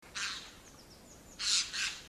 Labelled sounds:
Eurasian Jay (Garrulus glandarius)
- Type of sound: call
- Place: Heiligenberg (Heidelberg), Karlsruhe, Baden-Württemberg, Germany
- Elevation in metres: 440
- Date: 2019-02-25 10:33